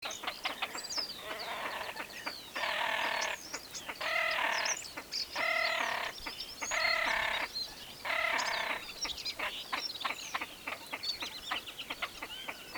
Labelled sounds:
Great Crested Grebe (Podiceps cristatus)
- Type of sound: call, song
- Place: Abzelilovskiy rayon, Respublika Bashkortostan, Russian Federation
- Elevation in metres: 400
- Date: 2016-05-06 06:30